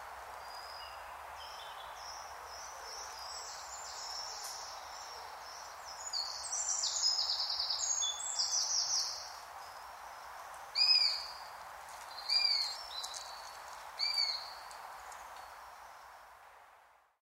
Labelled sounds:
Eurasian Sparrowhawk (Accipiter nisus)
- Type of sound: Calls of fledgelings